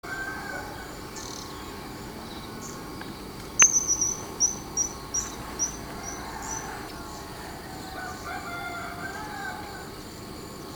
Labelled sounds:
Common Kingfisher (Alcedo atthis)
- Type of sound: flight call
- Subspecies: bengalensis
- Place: Tatkon, Yamethin, Naypyidaw Union Territory, Myanmar
- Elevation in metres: 440
- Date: 2015-10-29 08:00